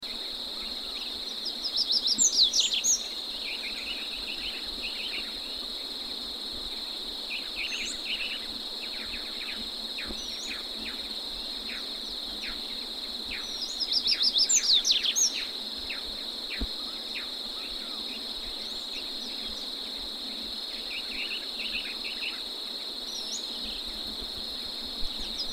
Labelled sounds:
Double-collared Seedeater (Sporophila caerulescens)
- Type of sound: song
- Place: APA Capivari Monos, São Paulo, SP, Brazil
- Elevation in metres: 700
- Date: 2012-01-04 08:30